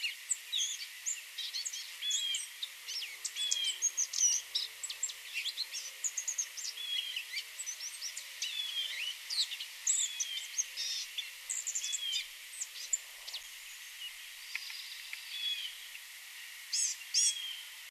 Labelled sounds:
Blue-grey Gnatcatcher (Polioptila caerulea)
- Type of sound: song